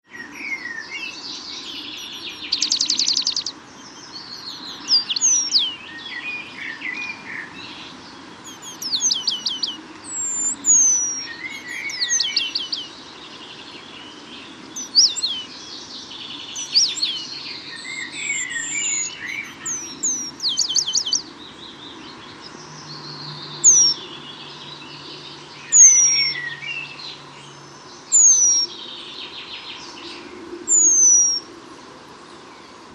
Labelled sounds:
Eurasian Penduline Tit (Remiz pendulinus)
- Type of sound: call, song
- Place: Bårby, Öland, Sweden
- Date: 2009-05-22 12:00
- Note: Windy trees in background